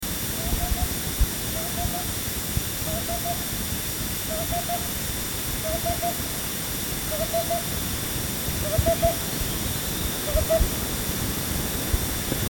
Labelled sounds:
Brown-throated Barbet (Psilopogon corvinus)
- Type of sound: call
- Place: Gede Pangrango National Park, West Java Province, Java, Indonesia
- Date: 1994-09-13